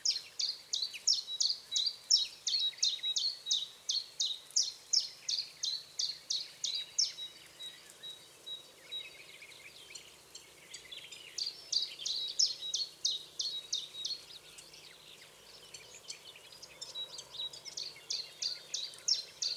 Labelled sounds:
Common Chiffchaff (Phylloscopus collybita)
- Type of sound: song